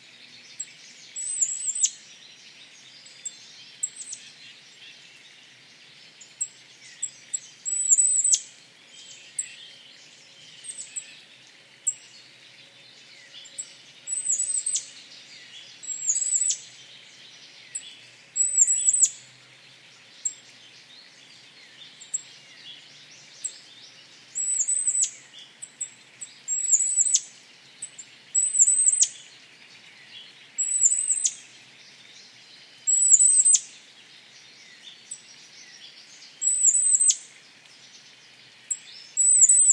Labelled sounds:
Tufted Titmouse (Baeolophus bicolor)